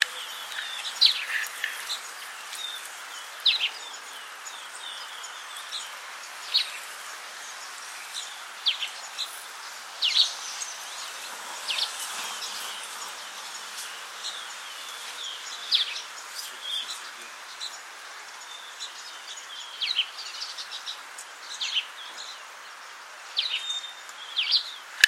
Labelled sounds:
Bronze Mannikin (Spermestes cucullata)
- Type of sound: call
- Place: Ghion park, Addis Ababa, Ethiopia
- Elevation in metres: 2300
- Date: 2018-11-25 09:00